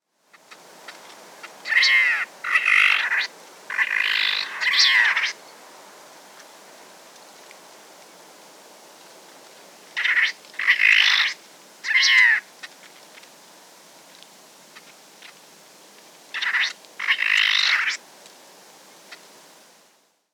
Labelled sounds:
White-browed Babbler (Pomatostomus superciliosus)
- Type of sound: call
- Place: Mount Gibson Sanctuary, Western Australia, Australia
- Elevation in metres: 340
- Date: 2017-08-02 08:30